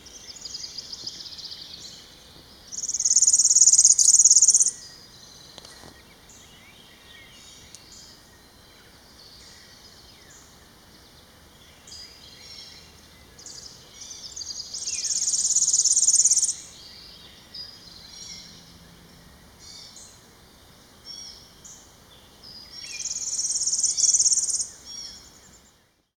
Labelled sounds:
Worm-eating Warbler (Helmitheros vermivorum)
- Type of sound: song